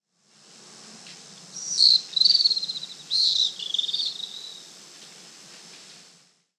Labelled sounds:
Pacific Swift (Apus pacificus)
- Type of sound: call
- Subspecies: pacificus
- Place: Cattana Wetlands, Queensland, Australia
- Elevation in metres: 10
- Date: 2017-01-22 08:00